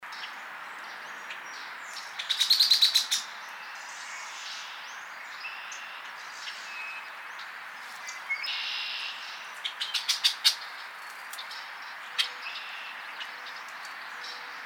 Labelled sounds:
Red-winged Blackbird (Agelaius phoeniceus)
- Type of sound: call, flight call
- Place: Ithaca, Tompkins County, New York, United States
- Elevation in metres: 320
- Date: 2014-05-03 10:30
- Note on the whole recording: Natural vocalizations from a female as she foraged in low Typhus at water edge over pond. I was actually trying to record a Setophaga palmarum (audible at 0:59), but this bird was right in the way